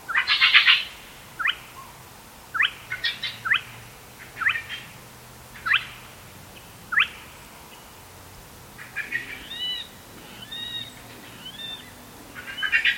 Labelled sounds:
Spotted Crake (Porzana porzana)
- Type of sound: song
- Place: Gmina Maszewo (near Dąbrowica), goleniowski, Województwo zachodniopomorskie, Poland
- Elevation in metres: 40
- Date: 2017-07-07 22:30